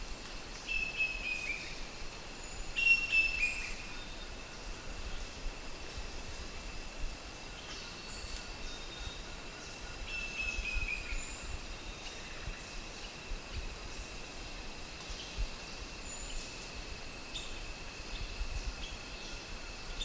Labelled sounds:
Cinnamon Woodpecker (Celeus loricatus)
- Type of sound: song
- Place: La Vaquita Camp, Saslaya NP, BOSAWAS, Nicaragua
- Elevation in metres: 550
- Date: 2016-03-14 11:00
- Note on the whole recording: A hard bird to record, but most importan is that this recording document the existence of the species in Saslaya NP in Northern Nicaragua. Two birds are in the recording, one to the left and the other to the right. Primary forest